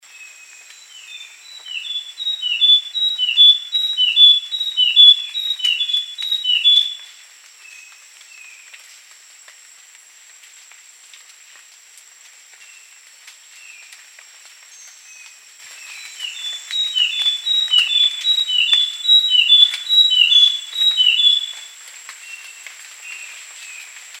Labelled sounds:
Stripe-throated Wren (Cantorchilus leucopogon)
- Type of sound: song
- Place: Burbayar Lodge, Nusagandi, Panama
- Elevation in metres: 400
- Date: 2004-12-06 09:00